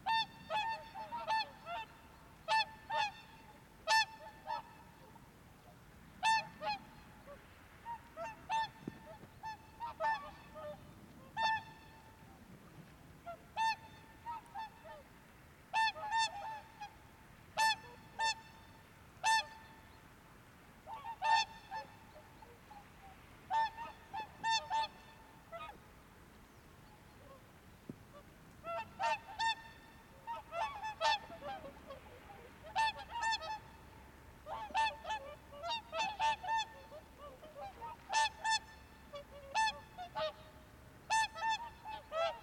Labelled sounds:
Whooper Swan (Cygnus cygnus)
- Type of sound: call